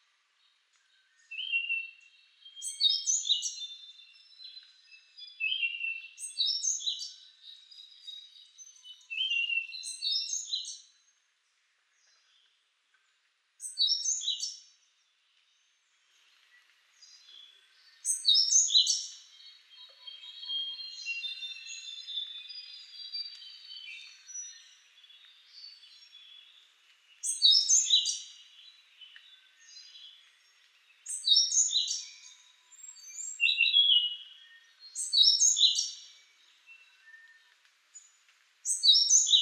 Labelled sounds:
Orange-billed Nightingale-Thrush (Catharus aurantiirostris)
- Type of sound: song